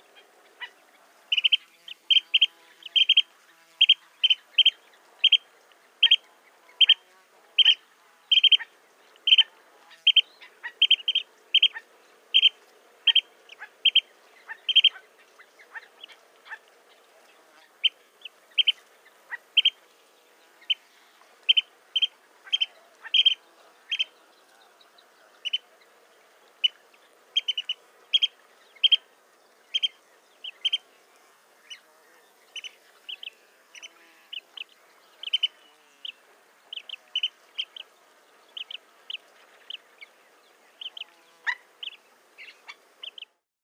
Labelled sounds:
Black-necked Stilt (Himantopus mexicanus)
- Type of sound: call